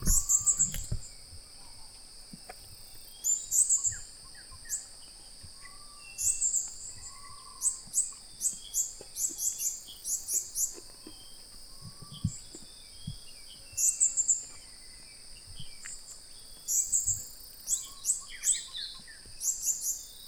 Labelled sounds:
Yellow-rumped Flowerpecker (Prionochilus xanthopygius)
- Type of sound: song
- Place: Bakalalan, Sarawak, Borneo, Malaysia
- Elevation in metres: 1100
- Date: 2019-06-20 06:00